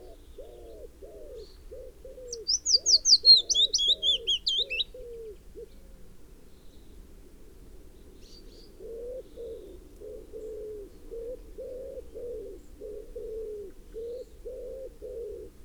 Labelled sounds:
Willow Warbler (Phylloscopus trochilus)
- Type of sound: song
- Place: Ryedale District (near East Lutton), North Yorkshire, England, United Kingdom
- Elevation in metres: 90
- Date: 2011-07-31 05:55